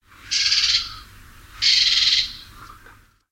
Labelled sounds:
Menetries's Warbler (Curruca mystacea)
- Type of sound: alarm call
- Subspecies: mystacea
- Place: Birecik, Birecik, Şanlıurfa, Turkey
- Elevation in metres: 340
- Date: 2007-06-01 07:00